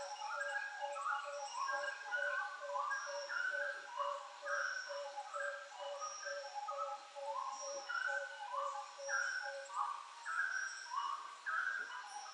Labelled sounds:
Grey-cowled Wood Rail (Aramides cajaneus)
- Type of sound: song